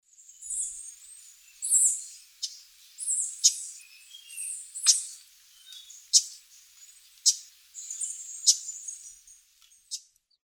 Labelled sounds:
Long-tailed Sylph (Aglaiocercus kingii)
- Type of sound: call
- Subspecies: mocoa
- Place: Napo: 'Cabañas San Isidro', 1-2 km SW Cosanga, Ecuador
- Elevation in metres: 2000
- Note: Moore et al. 2013: Bird Sounds of Ecuador DVD Bird foraging in canopy